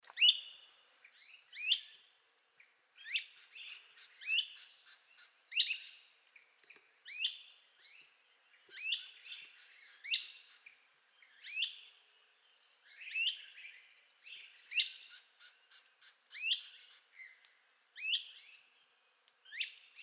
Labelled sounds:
Nutting's Flycatcher (Myiarchus nuttingi)
- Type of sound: dawn song
- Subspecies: inquietus
- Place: Minas Nuevas, Álamos, Sonora, Mexico
- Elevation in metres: 400
- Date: 2018-05-15 05:17
- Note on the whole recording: Bird No 1 (2nd recording of 2); Arroyo Aguamarina; this bird has an unusually simple dawn song, mostly repeating one note, but throwing in others at times